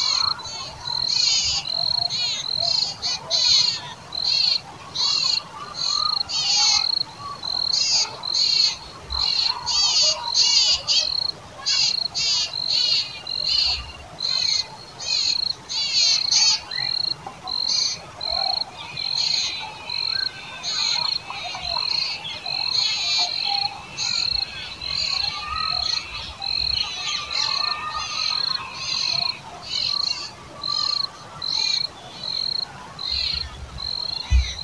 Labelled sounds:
Large Grey Babbler (Argya malcolmi)